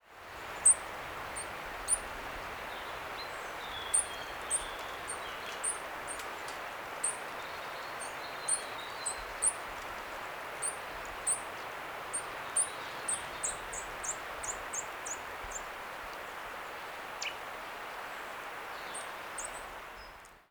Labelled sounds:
Eurasian Nuthatch (Sitta europaea)
- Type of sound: call
- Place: Montirat, Tarn, Occitanie, France
- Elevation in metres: 300
- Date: 2017-02-25 16:25